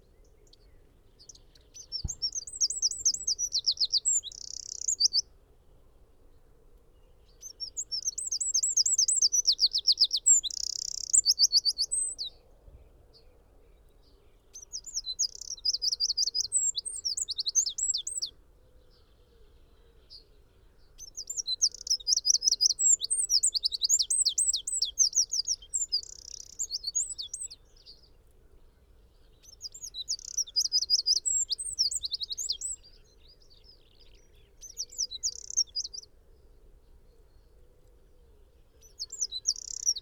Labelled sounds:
Eurasian Wren (Troglodytes troglodytes)
- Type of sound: song